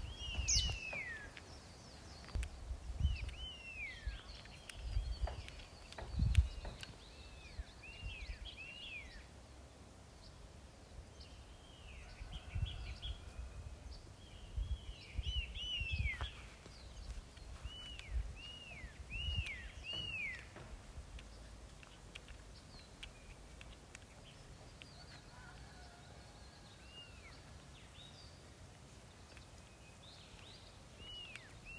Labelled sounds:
Chinese Babax (Pterorhinus lanceolatus)
- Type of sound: song
- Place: Tongzhou Town, Pingtang County, Qiannan Buyei and Miao Autonomous Prefecture, Guizhou, China
- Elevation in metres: 1100
- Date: 2022-03-19 10:51